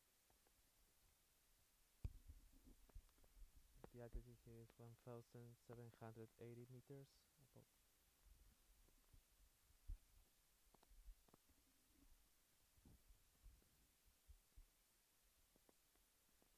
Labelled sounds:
White-winged Brushfinch (Atlapetes leucopterus)
- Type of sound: song